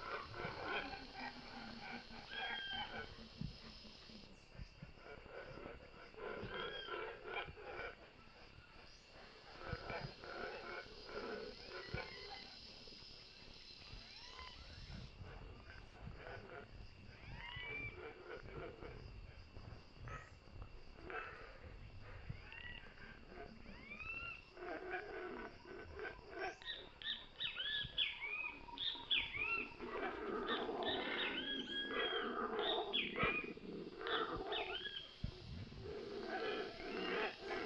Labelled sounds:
Hoatzin (Opisthocomus hoazin)
- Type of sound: call
- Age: adult
- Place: Barba Azul Nature Reserve, Beni, Bolivia
- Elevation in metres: 150
- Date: 2021-11-14 18:21
- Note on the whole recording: group of 6-8 birds in trees in small forest island next to river lagoon, at roost or working their way to it